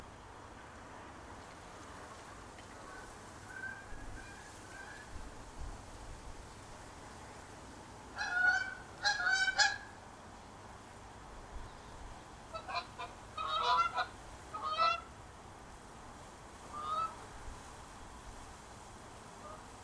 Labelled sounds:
Canada Goose (Branta canadensis)
- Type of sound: nocturnal flight call
- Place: Jarrow, County Durham, Great Britain, United Kingdom
- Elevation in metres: 30
- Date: 2021-01-16 19:57